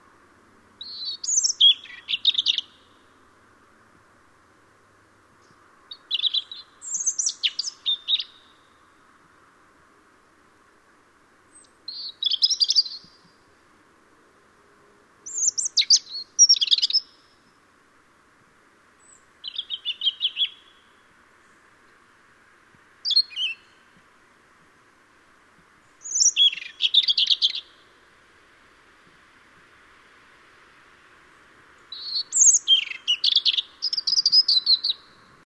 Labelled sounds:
European Robin (Erithacus rubecula)
- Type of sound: song